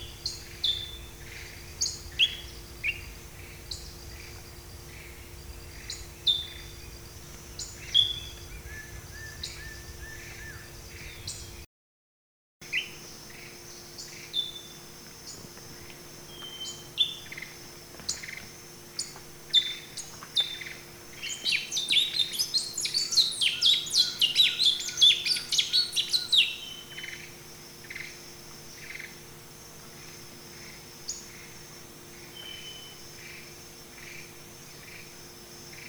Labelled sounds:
Orange-throated Tanager (Wetmorethraupis sterrhopteron)
- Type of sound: call
- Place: Zamora-Chinchipe: 'Labyrinth' trail, Nangaritza Valley, Ecuador
- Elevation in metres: 963
- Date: 2010-08-08 10:30